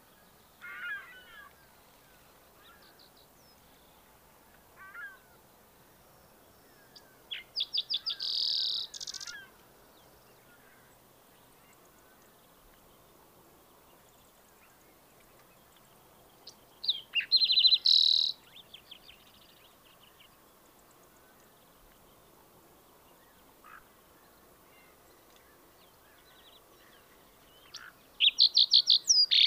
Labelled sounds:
Green-tailed Towhee (Pipilo chlorurus)
- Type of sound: song